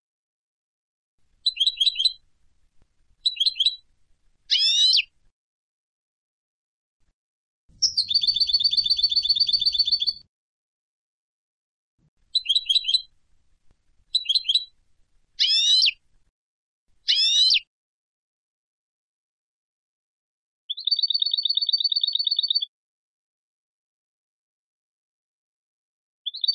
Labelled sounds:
European Goldfinch (Carduelis carduelis)
- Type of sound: song